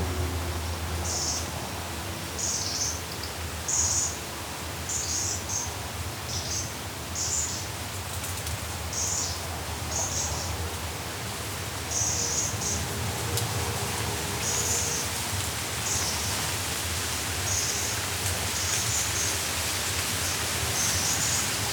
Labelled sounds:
European Robin (Erithacus rubecula)
- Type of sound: call